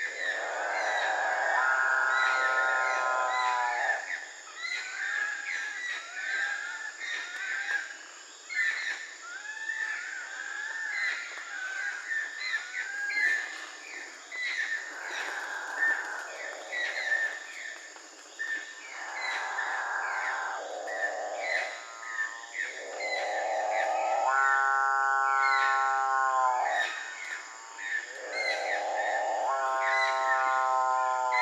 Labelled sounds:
Capuchinbird (Perissocephalus tricolor)
- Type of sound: song